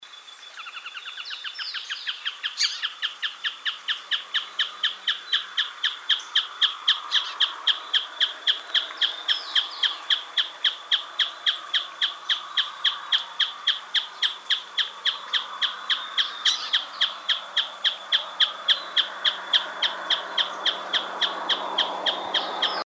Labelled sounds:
Diamantina Tapaculo (Scytalopus diamantinensis)
- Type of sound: song
- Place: 8 km northeast of Mucugê, BA, Brazil
- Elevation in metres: 1160
- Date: 2007-09-20 07:57
- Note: Possibly responding to playback of Mouse-colored Tapaculo (S. speluncae), which I had played a few minutes before